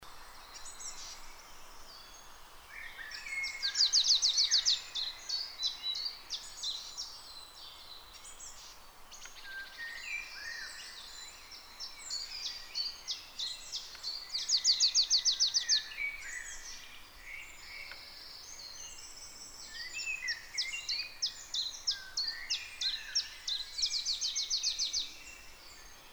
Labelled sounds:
Marsh Tit (Poecile palustris)
- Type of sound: song
- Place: Northaw, Herts, United Kingdom
- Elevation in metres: 120
- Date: 2016-05-02 07:00